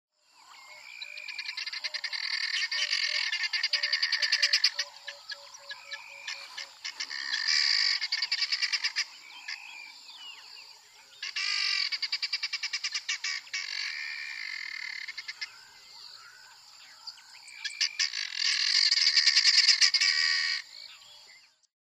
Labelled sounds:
Helmeted Guineafowl (Numida meleagris)
- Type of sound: song
- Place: Letaba area, Kruger National Park, Limpopo, South Africa
- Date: 2013-02-10 16:00